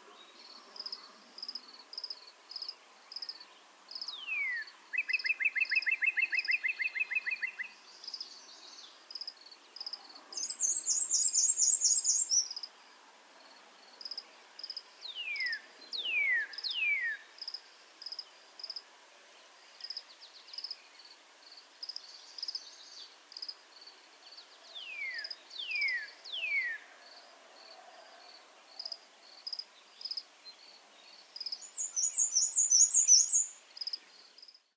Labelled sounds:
Black-and-white Warbler (Mniotilta varia)
- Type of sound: song